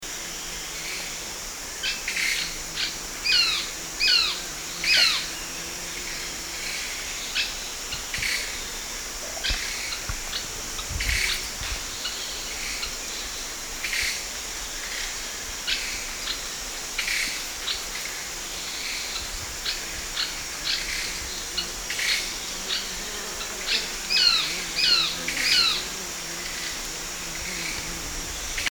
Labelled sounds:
Ochre-bellied Flycatcher (Mionectes oleagineus)
- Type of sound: call, song
- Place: Serranía Sadiri, Madidi NP, La Paz, Bolivia
- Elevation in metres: 900
- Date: 2019-10-09 11:59